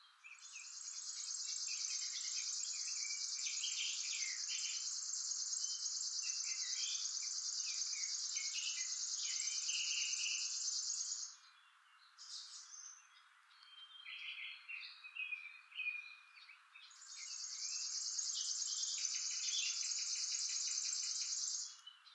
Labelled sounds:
River Warbler (Locustella fluviatilis)
- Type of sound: song
- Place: Dahme-Spreewald (near Heidesee), Brandenburg, Germany
- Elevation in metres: 40
- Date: 2023-05-19 06:14